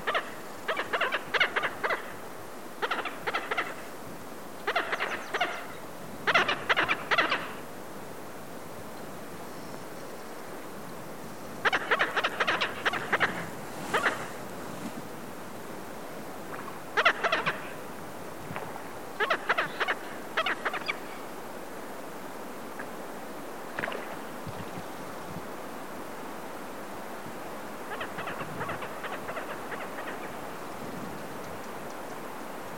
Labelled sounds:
Peregrine Falcon (Falco peregrinus)